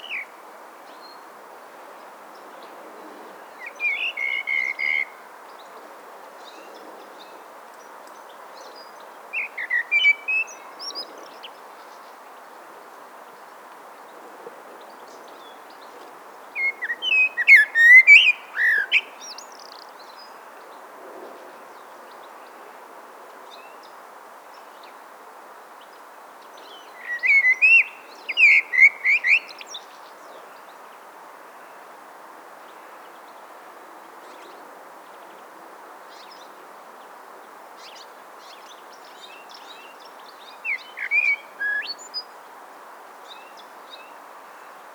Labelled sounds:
Common Blackbird (Turdus merula)
- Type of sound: song